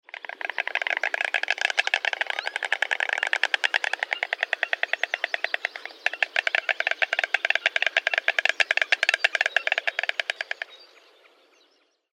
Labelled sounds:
White Stork (Ciconia ciconia)
- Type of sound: bill-clattering
- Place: Dvietes paliene, Ilūkstes novads, Latvia
- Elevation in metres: 90
- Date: 2013-05-17 08:20